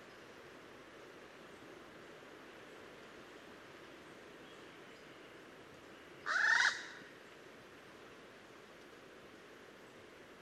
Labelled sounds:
White-necked Crow (Corvus leucognaphalus)
- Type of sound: call